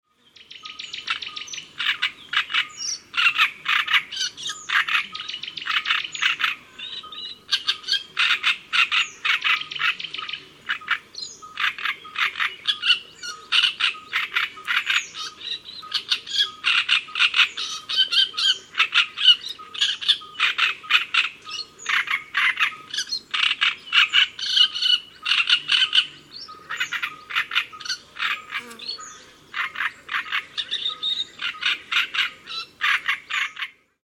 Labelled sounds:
Great Reed Warbler (Acrocephalus arundinaceus)
- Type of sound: song
- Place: Bwabwata, Namibia
- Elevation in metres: 1000
- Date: 2007-01-05